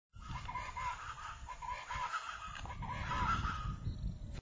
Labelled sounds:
Rufous-vented Chachalaca (Ortalis ruficauda)
- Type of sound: song
- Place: Arauca, Arauca, Colombia
- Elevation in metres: 100
- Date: 2014-02-16 07:00